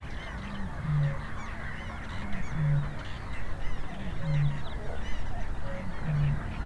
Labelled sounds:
Eurasian Bittern (Botaurus stellaris)
- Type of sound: song
- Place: Landkreis Vorpommern-Greifswald (near Murchin), Mecklenburg-Vorpommern, Germany
- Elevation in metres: 0
- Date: 2022-06-07 06:00